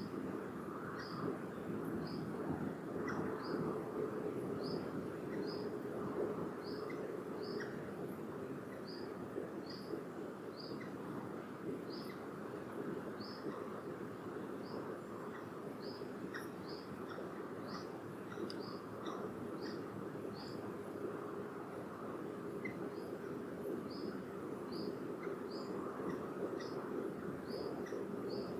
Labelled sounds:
Grey-headed Woodpecker (Picus canus)